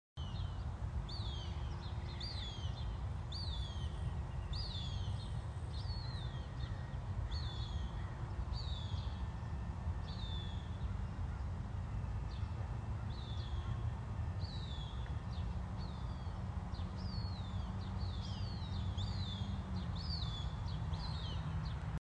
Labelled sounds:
Cooper's Hawk (Accipiter cooperii)
- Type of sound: call
- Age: juvenile
- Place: Wardlow Park (near Long Beach), Los Angeles County, California, United States
- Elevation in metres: 10
- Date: 2022-07-14 06:48